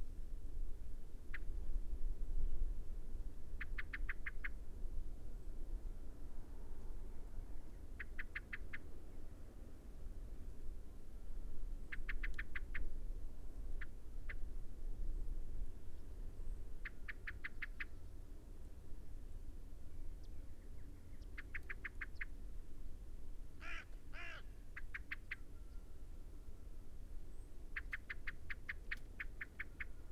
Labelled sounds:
Common Blackbird (Turdus merula)
- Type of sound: call